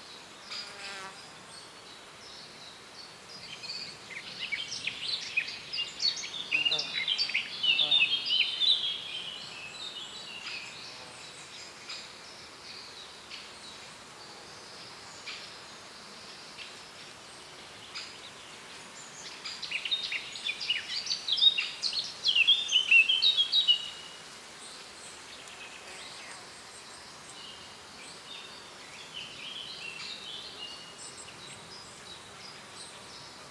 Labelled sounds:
Eurasian Blackcap (Sylvia atricapilla)
- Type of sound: song